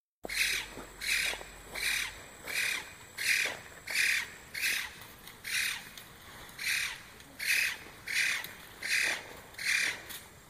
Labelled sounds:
Black-throated Magpie-Jay (Calocitta colliei)
- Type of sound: call
- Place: Res Circuito Ecol de Son Sierra de Alamos, Álamos, Sonora, Mexico
- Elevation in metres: 360
- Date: 2015-12-20 15:00